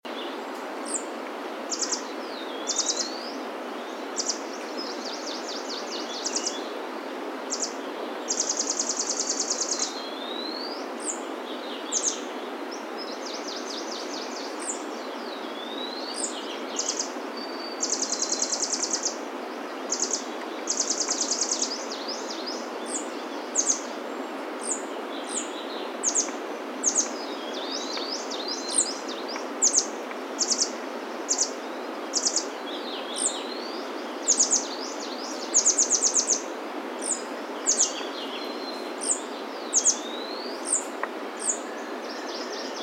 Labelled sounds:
Sichuan Leaf Warbler (Phylloscopus forresti)
- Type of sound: call
- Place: Labahe National Nature Reserve, Sichuan, China
- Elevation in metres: 2800
- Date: 2012-06-04 10:50